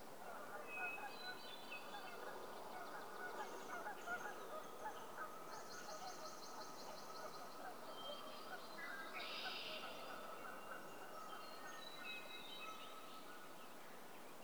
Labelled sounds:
Swamp Sparrow (Melospiza georgiana)
- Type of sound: song